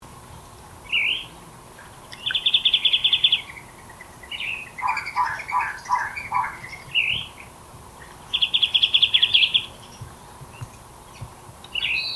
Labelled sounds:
Bridled Titmouse (Baeolophus wollweberi)
- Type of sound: song
- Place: Madera Canyon, trailhead area, Santa Cruz County, Arizona, United States
- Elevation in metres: 1700
- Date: 2021-05-19 07:30